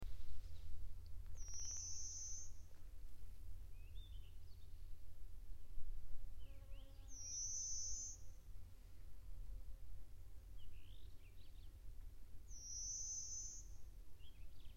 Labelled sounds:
Pale Rockfinch (Carpospiza brachydactyla)
- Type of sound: song
- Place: Fars Province, Iran
- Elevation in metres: 1600
- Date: 2019-04-18 09:06